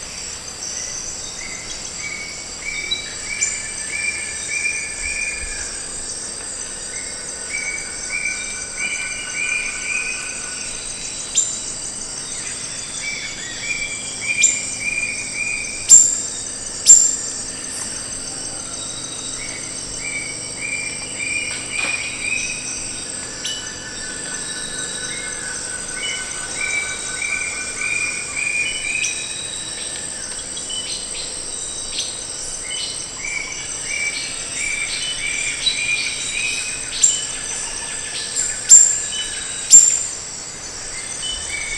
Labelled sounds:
Yellow-olive Flatbill (Tolmomyias sulphurescens)
- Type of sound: song